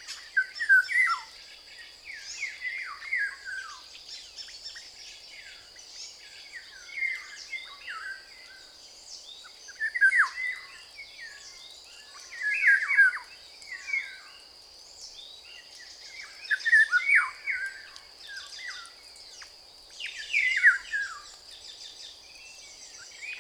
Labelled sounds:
Eurasian Golden Oriole (Oriolus oriolus)